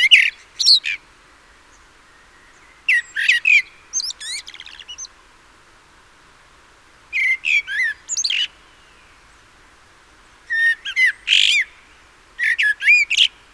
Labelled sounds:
Common Blackbird (Turdus merula)
- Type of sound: song